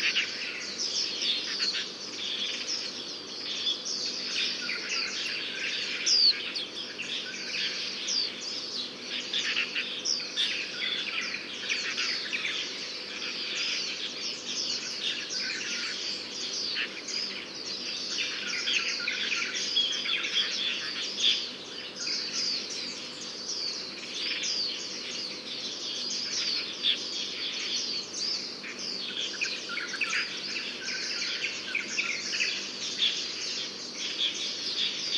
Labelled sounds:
Light-vented Bulbul (Pycnonotus sinensis)